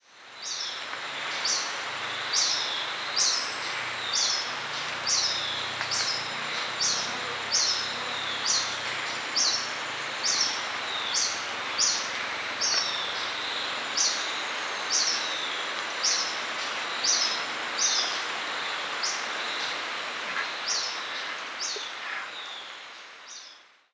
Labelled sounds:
Hume's Leaf Warbler (Phylloscopus humei)
- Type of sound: call
- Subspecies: mandellii
- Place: Phu Chi Duan, Wiang Kaen District, Chiang Rai, Thailand
- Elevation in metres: 1400
- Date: 2023-09-17 12:54